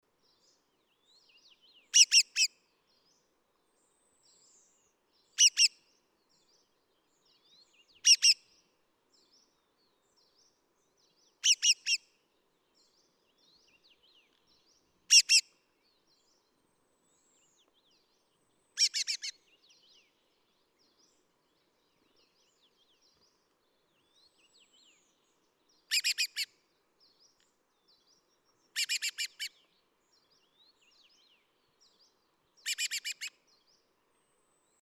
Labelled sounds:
Red-throated Thrush (Turdus ruficollis)
- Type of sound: call, excitement call
- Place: Ider Gol, Mongolia
- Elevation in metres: 2230
- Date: 2013-05-25 06:34